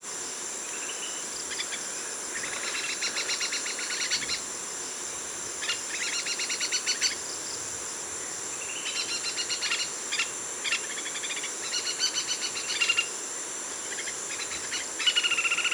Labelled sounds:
Orange-backed Woodpecker (Reinwardtipicus validus)
- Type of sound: call
- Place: Danum Valley Field Centre, Danum Valley, Sabah, Borneo, Malaysia
- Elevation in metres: 160
- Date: 2013-12-27 17:29